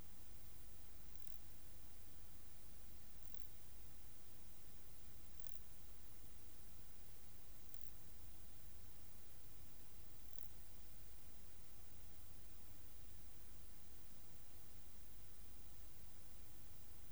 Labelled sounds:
Poecilimon sureyanus
- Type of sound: calling song
- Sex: male
- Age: adult
- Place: Drama, Kato Vrondou NE Serrai, Greece
- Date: 1983-06-07
- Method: studio recording
- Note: Filename: poan8304_125.wav; light: position-detection lamp; tape no.: R83-3; oder CH1587-8; alterniert mit anderem Maennchen